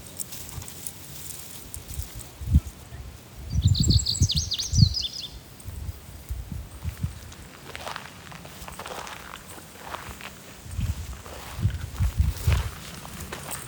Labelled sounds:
Lazuli Bunting (Passerina amoena)
- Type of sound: song